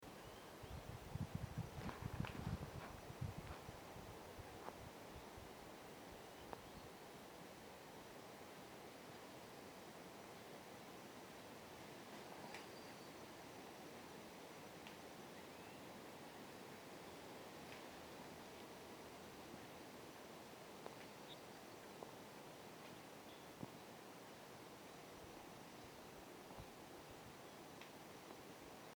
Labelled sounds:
Rufous-vented Ground Cuckoo (Neomorphus geoffroyi)
- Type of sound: claps, non vocal
- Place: Camino a Reserva Biológica Alberto Manuel Brenes, San Ramón, Provincia de Alajuela, Costa Rica
- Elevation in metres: 750
- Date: 2020-02-13 13:30